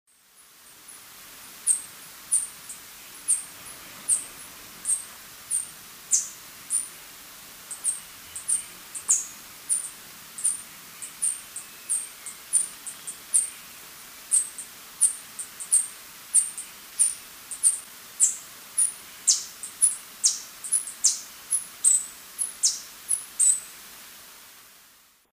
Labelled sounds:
Dusky Bush Tanager (Chlorospingus semifuscus)
- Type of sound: song
- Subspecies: semifuscus
- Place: Pichincha: 1-4 km SSW of Tandayapa, Ecuador
- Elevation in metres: 1900